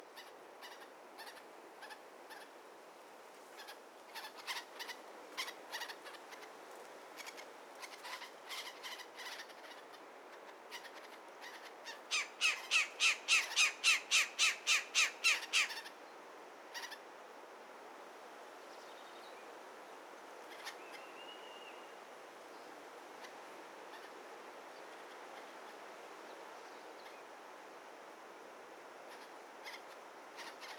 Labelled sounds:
Chimango Caracara (Milvago chimango)
- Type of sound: call, song
- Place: Lago De Todos Los Santos (near Petrohue), Llanquihue, Los Lagos, Chile
- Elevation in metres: 200
- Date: 2017-11-24 11:00